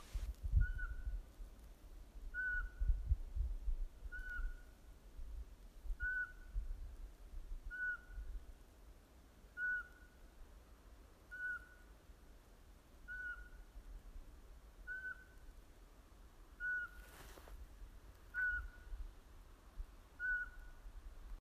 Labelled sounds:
Eurasian Pygmy Owl (Glaucidium passerinum)
- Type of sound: song
- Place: Velké Karlovice, Vsetín, Zlínský kraj, Czech Republic
- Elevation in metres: 700
- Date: 2018-03-07 18:00